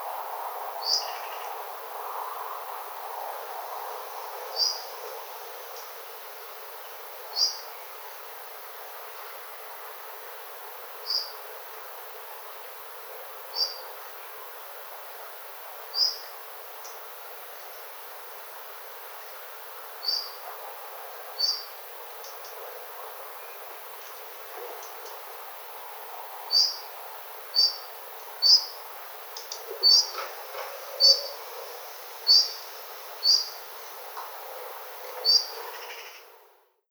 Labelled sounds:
Semicollared Flycatcher (Ficedula semitorquata)